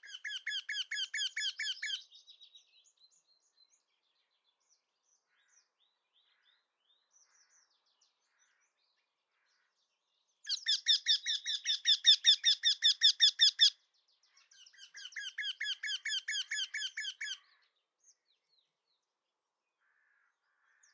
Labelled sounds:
Eurasian Wryneck (Jynx torquilla)